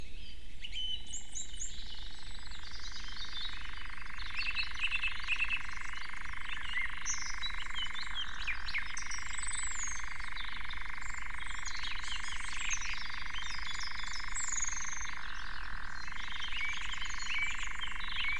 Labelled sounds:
European Nightjar (Caprimulgus europaeus)
- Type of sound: call, song
- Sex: male
- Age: adult
- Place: Bishops Wood, near Chipnall, Shropshire/Staffordshire, England, United Kingdom
- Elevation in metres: 140
- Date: 2020-05-27 03:30
- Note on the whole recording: Song, wing clap and call